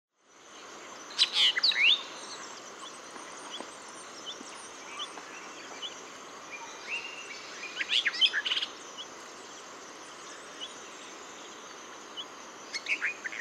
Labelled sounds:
Black-bellied Starling (Notopholia corusca)
- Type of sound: call
- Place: Amani nature reserve, Tanga, Tanzania
- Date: 2019-11-05 07:30